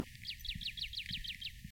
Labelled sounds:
Juniper Titmouse (Baeolophus ridgwayi)
- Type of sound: song
- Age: adult
- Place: Mount Lemmon, Pima County, Arizona, United States
- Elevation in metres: 1500
- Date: 2020-03-15 06:30
- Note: I'm guessing this could be a juniper titmouse, but have little confidence in that guess. The area is evergreen oak and juniper woodland in the Santa Catalina Mountains of southern Arizona. I have seen these birds in the vicinity, but I did not see this one. No fancy recording equipment - just a handheld Sony voice recorder